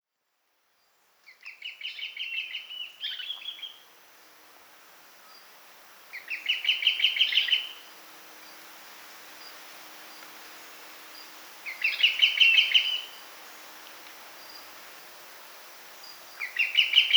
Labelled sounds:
Dusky Antbird (Cercomacroides tyrannina)
- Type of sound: song
- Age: adult
- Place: Pipeline road, Gamboa, Panama
- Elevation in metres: 50
- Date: 2023-12-18 08:40